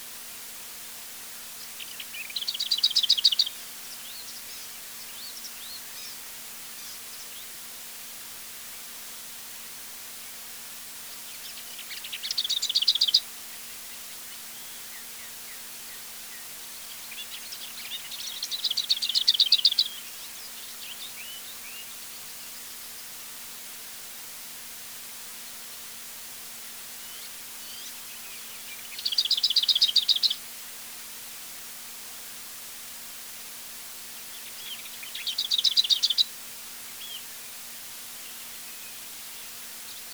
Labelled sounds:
Lesser Whitethroat (Curruca curruca)
- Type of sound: song